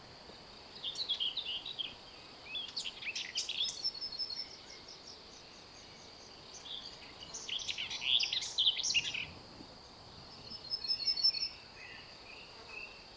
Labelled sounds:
Common Whitethroat (Curruca communis)